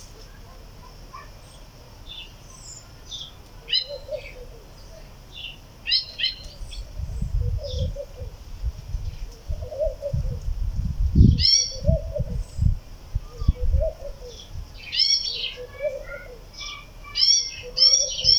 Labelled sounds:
Grey-backed Camaroptera (Camaroptera brevicaudata)
- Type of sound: call